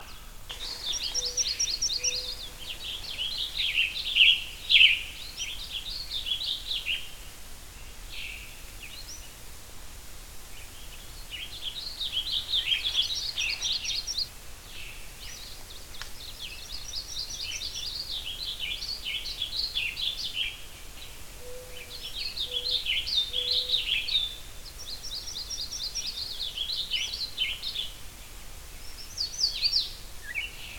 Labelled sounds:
Red-faced Warbler (Cardellina rubrifrons)